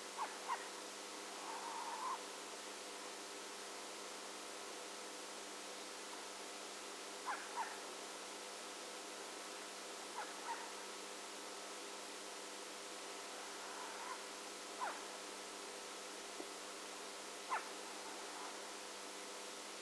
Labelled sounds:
Boreal Owl (Aegolius funereus)